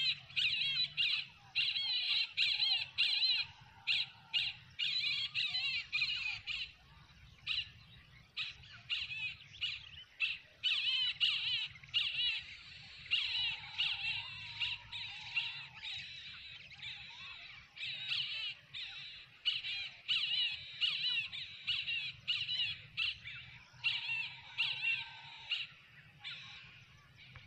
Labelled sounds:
Northern Pied Babbler (Turdoides hypoleuca)
- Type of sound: call